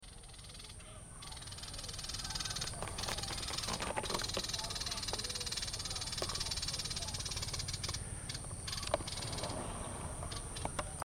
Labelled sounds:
Dark-fronted Babbler (Dumetia atriceps)
- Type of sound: call
- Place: Manipal, India
- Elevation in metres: 117
- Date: 2011-12-04 07:55